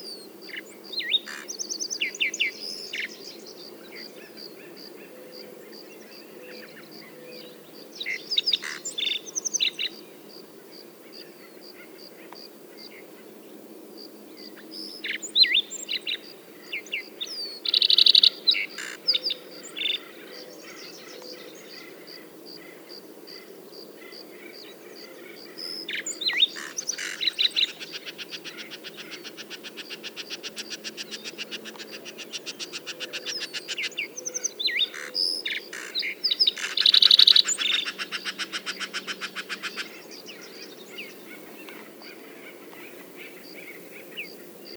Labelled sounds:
Lark Sparrow (Chondestes grammacus)
- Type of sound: song